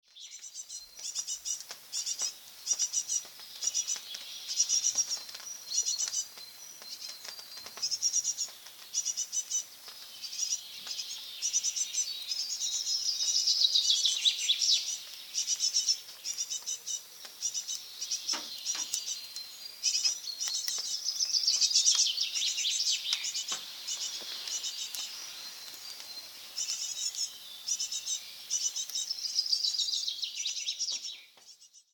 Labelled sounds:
Eurasian Blue Tit (Cyanistes caeruleus)
- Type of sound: call
- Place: Ruotila, Kouvola, Kymenlaakso, Finland
- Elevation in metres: 40
- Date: 2014-06-20 05:40